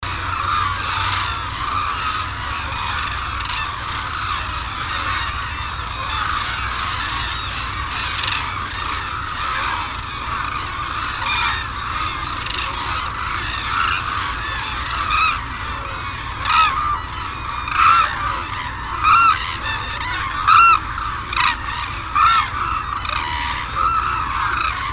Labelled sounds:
Hooded Crane (Grus monacha)
- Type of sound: call, flight call
- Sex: female, male
- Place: Arasaki, Japan
- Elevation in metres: 0
- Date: 2008-02-20 08:10
- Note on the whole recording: Arasaki Crane Centre soundscape